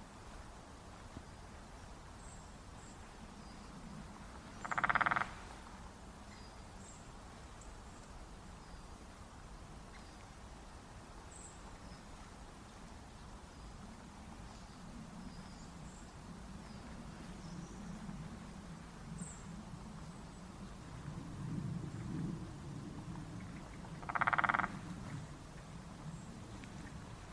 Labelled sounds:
Great Spotted Woodpecker (Dendrocopos major)